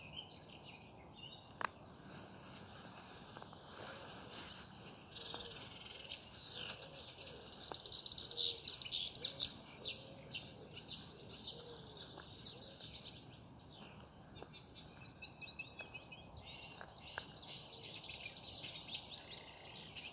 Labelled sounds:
Marsh Warbler (Acrocephalus palustris)
- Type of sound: song